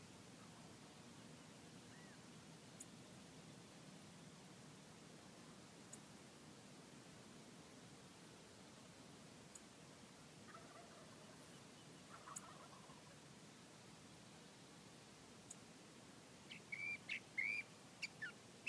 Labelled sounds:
California Thrasher (Toxostoma redivivum)
- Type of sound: song